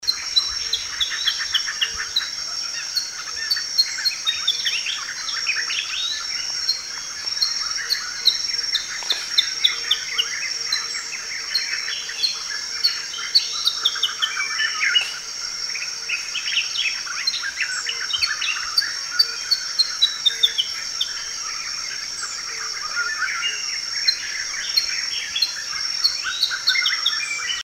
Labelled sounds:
Olive Sunbird (Cyanomitra olivacea)
- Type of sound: song
- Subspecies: cephaelis
- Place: Lake Barombi Mbo, Cameroon
- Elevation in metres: 700
- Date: 2012-03-28
- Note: response to playback of XC99415